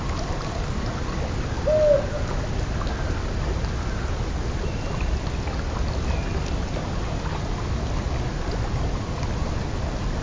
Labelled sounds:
Mottled Wood Owl (Strix ocellata)
- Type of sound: Pair Call
- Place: Indian Institute of Science Bangalore (near Bengaluru), Bangalore Urban, Karnataka, India
- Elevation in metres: 950
- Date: 2015-04-01 19:00